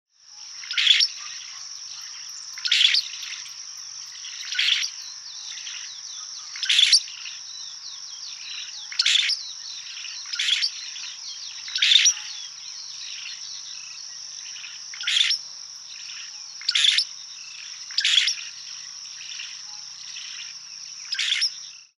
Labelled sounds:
Long-tailed Fiscal (Lanius cabanisi)
- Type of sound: call
- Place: Kilimanjaro Golf and Wildlife Estate, Usa River, Arusha, Tanzania
- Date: 2019-10-28 11:30